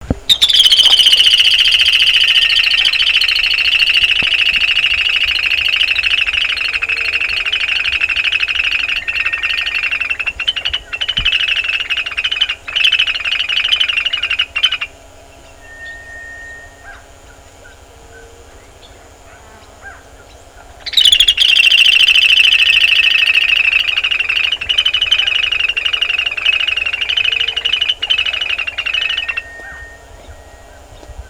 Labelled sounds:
Russet-crowned Crake (Rufirallus viridis)
- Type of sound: song
- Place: Reserva Biologica do Gurupi, Brazil
- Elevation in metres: 190
- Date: 2017-12-08 06:30